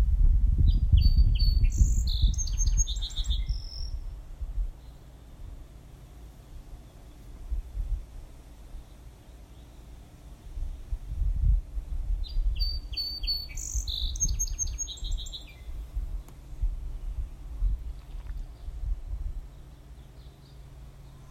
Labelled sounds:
Song Sparrow (Melospiza melodia)
- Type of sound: song